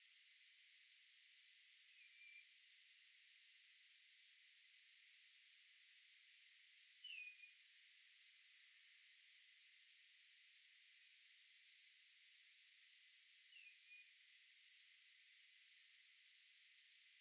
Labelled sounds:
Grey Plover (Pluvialis squatarola)
- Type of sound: nocturnal flight call
- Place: Nijmegen, Nijmegen, Gelderland, Netherlands
- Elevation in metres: 30
- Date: 2020-10-12 22:14